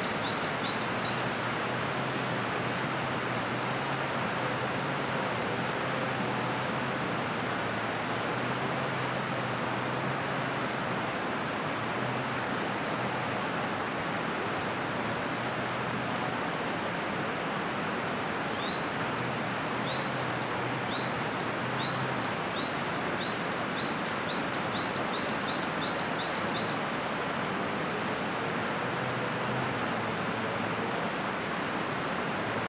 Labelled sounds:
Lanceolated Monklet (Micromonacha lanceolata)
- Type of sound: song